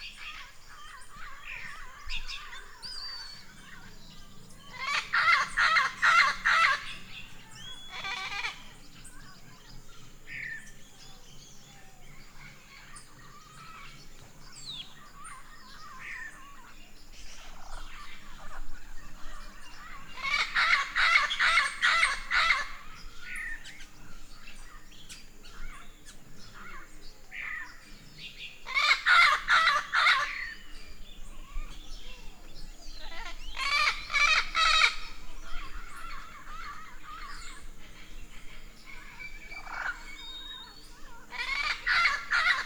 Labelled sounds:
Yellow-crowned Amazon (Amazona ochrocephala)
- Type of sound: song